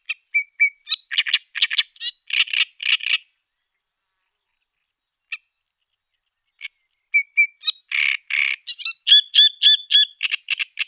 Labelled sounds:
Great Reed Warbler (Acrocephalus arundinaceus)
- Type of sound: song